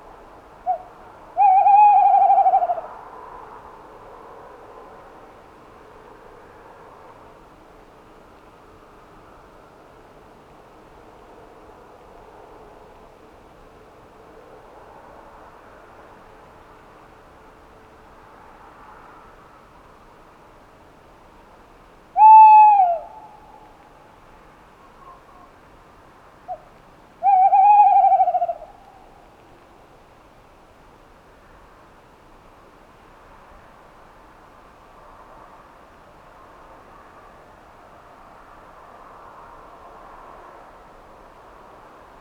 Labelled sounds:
Tawny Owl (Strix aluco)
- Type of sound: song